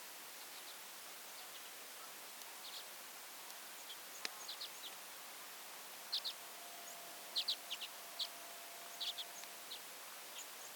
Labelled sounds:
Common Redpoll (Acanthis flammea)
- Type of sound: flight call
- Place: Essen, Antwerpen, Vlaanderen, Belgium
- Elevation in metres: 30
- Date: 2018-11-04 00:00